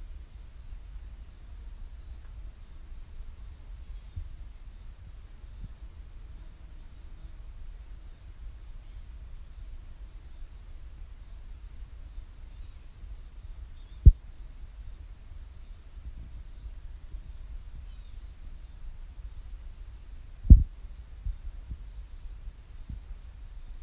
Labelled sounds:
White-lored Gnatcatcher (Polioptila albiloris)
- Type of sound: call